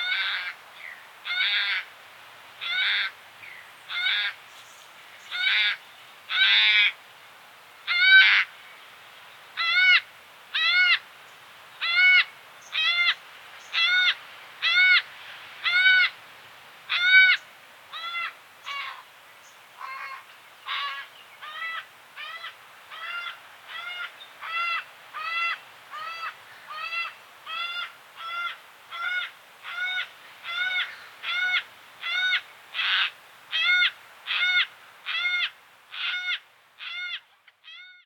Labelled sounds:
Yellow-tailed Black Cockatoo (Zanda funerea)
- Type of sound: begging call